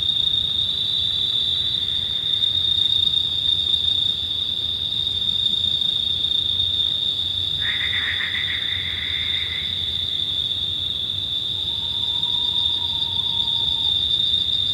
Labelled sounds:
'Santa Marta' Screech-Owl (Megascops sp)
- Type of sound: song